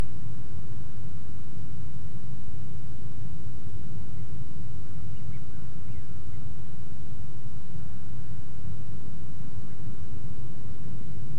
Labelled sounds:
Eurasian Wigeon (Mareca penelope)
- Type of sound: nocturnal flight call
- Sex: female, male
- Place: Tory Island, County Donegal, County Donegal, Ireland
- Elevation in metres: 10
- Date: 2021-10-15 03:00